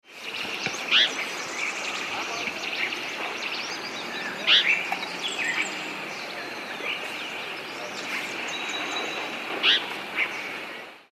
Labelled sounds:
White-throated Flycatcher (Empidonax albigularis)
- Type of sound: call
- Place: Los Fraijanes, 19 KM east of Guatemala City, Guatemala
- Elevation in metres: 1850
- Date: 2008-08-01 8:30